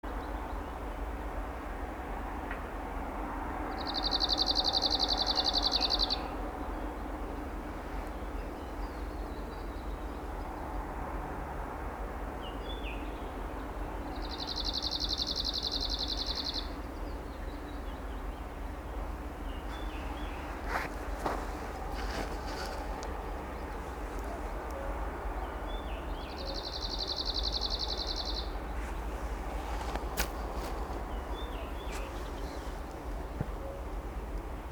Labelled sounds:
Arctic Warbler (Phylloscopus borealis)
- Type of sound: song
- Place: Purovsky District, Yamalo-Nenets Autonomous Okrug, Russian Federation
- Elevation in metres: 60
- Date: 2018-06-06 02:00